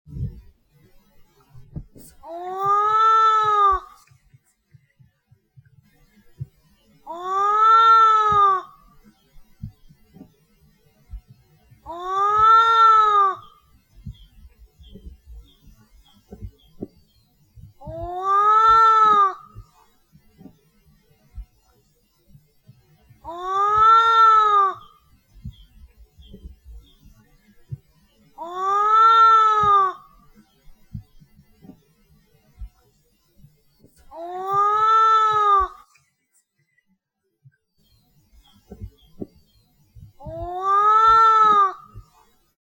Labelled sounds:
Blyth's Tragopan (Tragopan blythii)
- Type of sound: song
- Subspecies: molesworthi
- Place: Sundarview, Eaglenest Wildlife Sanctuary, Arunachal Pradesh, India
- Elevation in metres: 2465
- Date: 2016-01-05 20:00
- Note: Single male calling from 10 mts away. The skies were heavily overcast and it threatened to rain any moment. The bird was in the vicinity for a good 10 mins